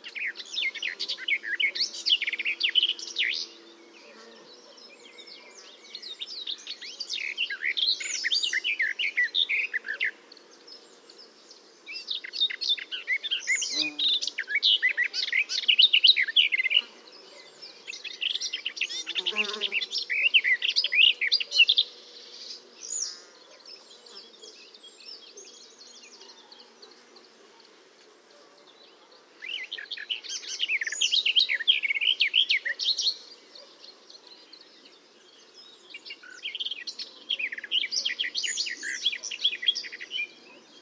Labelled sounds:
Garden Warbler (Sylvia borin)
- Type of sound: song